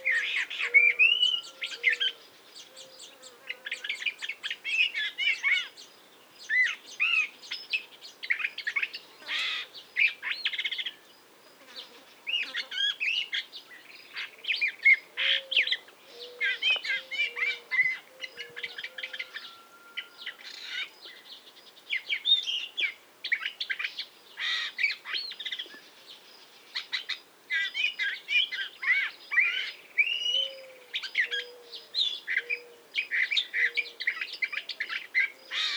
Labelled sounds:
Crissal Thrasher (Toxostoma crissale)
- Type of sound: song